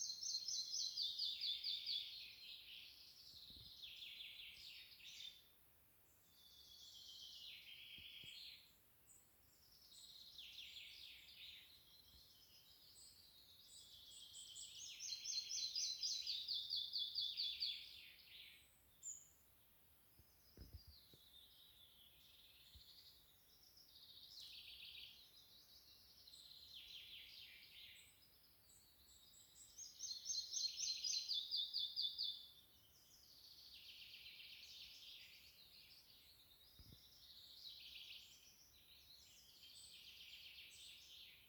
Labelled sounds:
Red-breasted Flycatcher (Ficedula parva)
- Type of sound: song